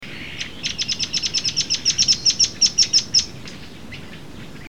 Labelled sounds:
Pale-billed Parrotbill (Chleuasicus atrosuperciliaris)
- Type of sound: call
- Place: Doi Ang Khang, North Western Thailand, Thailand
- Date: 1997-01-02
- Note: tsick calls